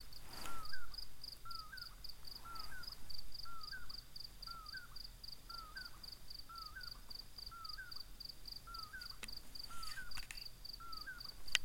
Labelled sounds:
Common Poorwill (Phalaenoptilus nuttallii)
- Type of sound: song
- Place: Wickenburg, Yavapai County, Arizona, United States
- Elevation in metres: 800
- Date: 2020-04-25 20:00